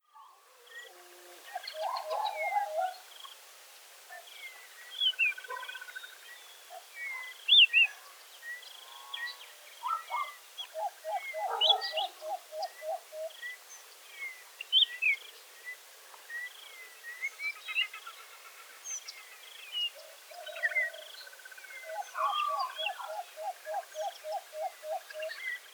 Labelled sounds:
Acacia Pied Barbet (Tricholaema leucomelas)
- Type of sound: call
- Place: City of Matlosana, Southern DC, North West, South Africa
- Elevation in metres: 1400
- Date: 2019-11-18 06:00
- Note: Bird making deep call from thornveld